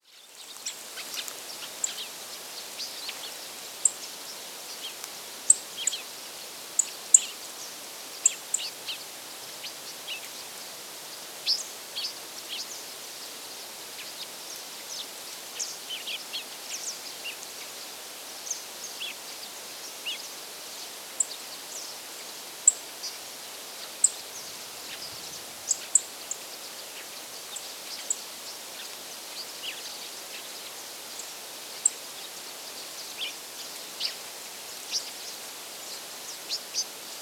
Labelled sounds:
Japanese Reed Bunting (Emberiza yessoensis)
- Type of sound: call
- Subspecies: continentalis
- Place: 大宁水库及其东部永定河废弃河道, Beijing, China
- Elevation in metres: 60
- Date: 2023-02-25 10:53